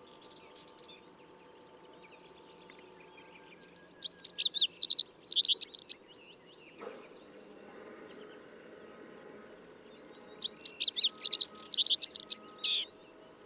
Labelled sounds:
Rock Bunting (Emberiza cia)
- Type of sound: song